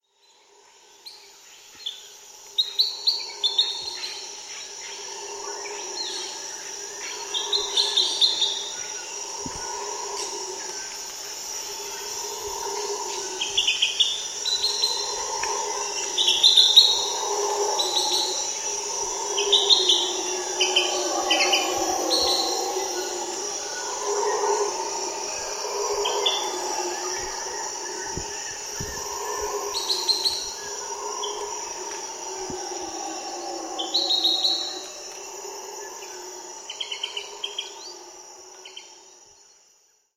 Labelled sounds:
Chestnut-rumped Woodcreeper (Xiphorhynchus pardalotus)
- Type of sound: call
- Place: Regina, Rivière de la Manaré, French Guiana
- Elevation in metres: 50
- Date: 2019-04-22 18:30